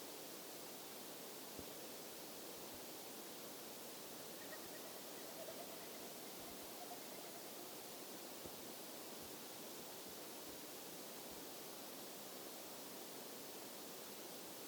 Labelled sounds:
Wilson's Snipe (Gallinago delicata)
- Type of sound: song